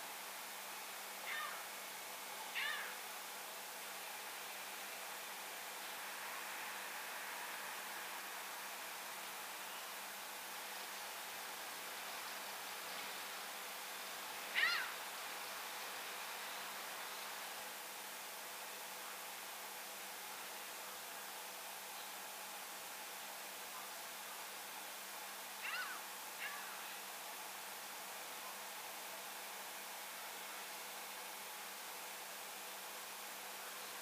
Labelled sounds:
Mediterranean Gull (Ichthyaetus melanocephalus)